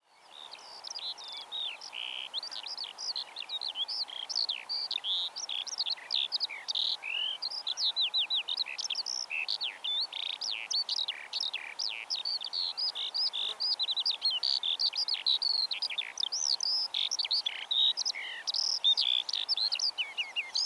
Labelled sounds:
Eurasian Skylark (Alauda arvensis)
- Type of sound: song
- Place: Pikla, Pärnu maakond, Estonia
- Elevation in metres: 0
- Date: 2023-05-12 10:00